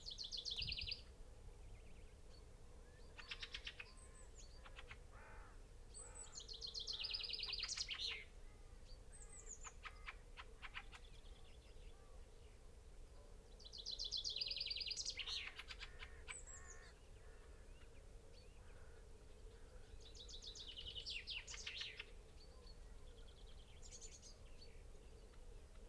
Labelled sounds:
Fieldfare (Turdus pilaris)